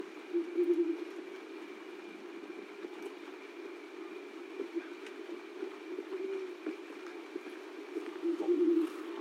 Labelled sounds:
Brown Wood Owl (Strix leptogrammica)
- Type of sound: call
- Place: Bukit Fraser, Raub, Pahang, Malaysia
- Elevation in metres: 1300
- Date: 2022-12-11 18:30